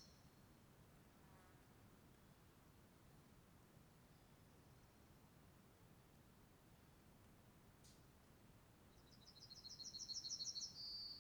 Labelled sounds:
Yellowhammer (Emberiza citrinella)
- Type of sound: song